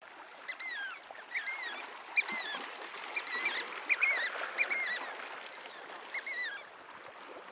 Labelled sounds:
Sooty Oystercatcher (Haematopus fuliginosus)
- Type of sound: alarm call, call
- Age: adult
- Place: Whitmore Island, Exmouth Gulf, Shire of Exmouth, Western Australia, Australia
- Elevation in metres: 0
- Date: 2021-08-13 14:00
- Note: One bird disturbed by a walking fisherman and took to flight, calling. Said bird was foraging amongst rocks before disturbance occurred. Weather very clear and warm. High-pass filter run in Audacity to remove background noise